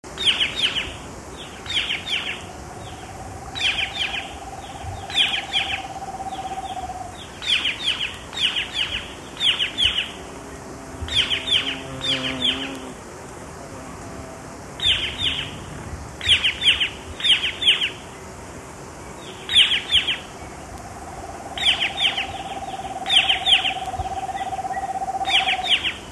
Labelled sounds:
White-collared Jay (Cyanolyca viridicyanus)
- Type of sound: call
- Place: Near Llavecita; Ayopaya range (Cochabamba), Bolivia
- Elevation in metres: 2500
- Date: 1997-10-19 14:30
- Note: A party. Ref: NK CLXVB 126-150